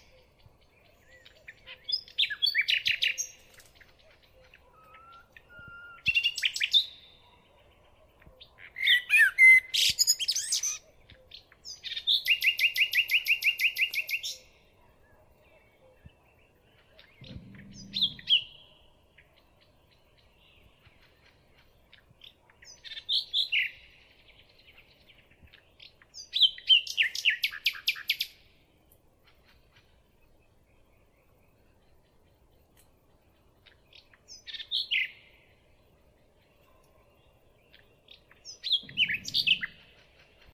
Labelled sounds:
Common Nightingale (Luscinia megarhynchos)
- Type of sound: song